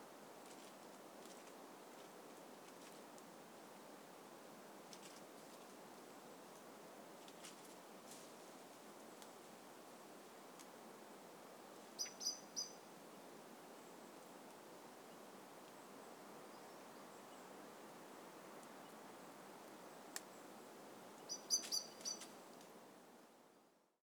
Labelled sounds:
Common Blackbird (Turdus merula)